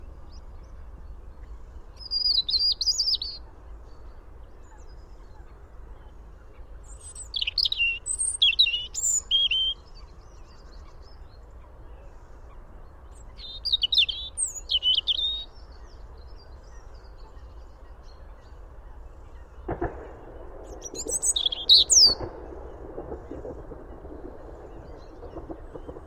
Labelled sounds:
European Robin (Erithacus rubecula)
- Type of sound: song
- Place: Petit-Mars, Loire-Atlantique, Pays de la Loire, France
- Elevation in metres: 10
- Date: 2016-01-09 09:30